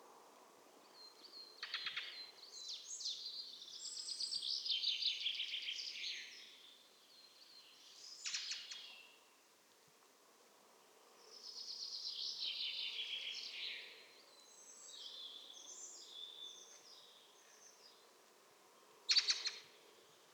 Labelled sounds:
Ring Ouzel (Turdus torquatus)
- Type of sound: call
- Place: Bellefontaine, Jura, Bourgogne-Franche-Comté, France
- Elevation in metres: 1200
- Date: 2021-03-30 10:00